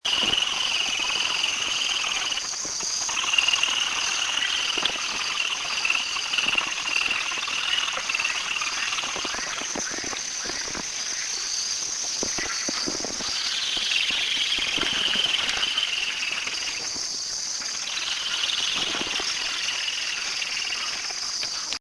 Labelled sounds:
Rufous-sided Crake (Laterallus melanophaius)
- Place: Peru Rio Madre de Dios, Atalaya Area, Peru
- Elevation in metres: 500
- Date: 2011-06-12 8:00